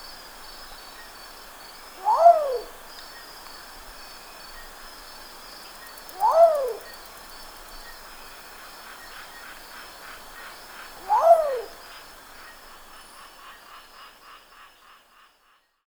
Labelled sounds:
Long-tailed Potoo (Nyctibius aethereus)
- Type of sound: canto